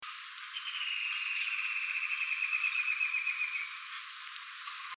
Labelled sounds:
Straight-billed Woodcreeper (Dendroplex picus)
- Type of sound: call
- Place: Finca San Jorge, Morelia/Caquetá, Colombia
- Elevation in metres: 240
- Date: 2020-05-21 18:00